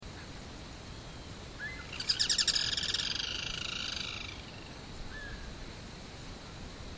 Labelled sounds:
Yellow-chinned Spinetail (Certhiaxis cinnamomeus)
- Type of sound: song
- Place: Estrada do Balneário, PARNA Lagoa do Peixe, Mostardas, Rio Grande do Sul, Brazil
- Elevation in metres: 0
- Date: 2011-06-04 15:30